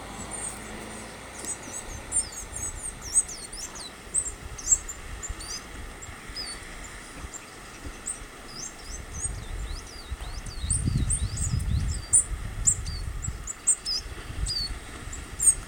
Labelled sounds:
Coal Tit (Periparus ater)
- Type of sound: call
- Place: Sarule, Province of Nuoro, Sardinia, Italy
- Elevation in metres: 400
- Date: 2023-10-14 09:31